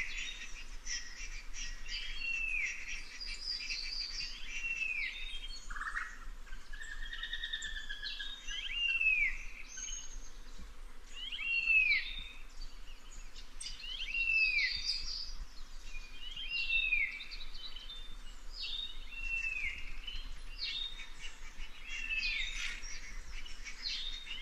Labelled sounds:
Chestnut-sided Shrike-Vireo (Vireolanius melitophrys)
- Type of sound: song